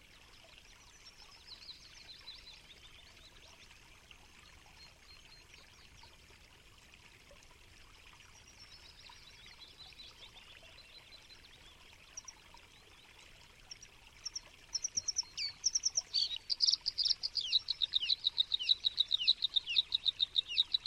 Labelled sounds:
Bluethroat (Luscinia svecica)
- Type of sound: song